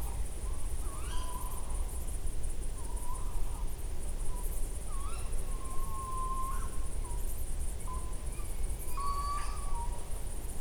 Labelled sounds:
Tawny Owl (Strix aluco)